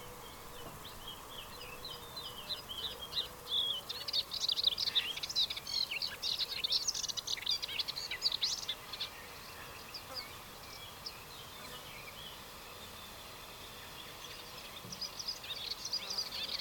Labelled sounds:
Melodious Warbler (Hippolais polyglotta)
- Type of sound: song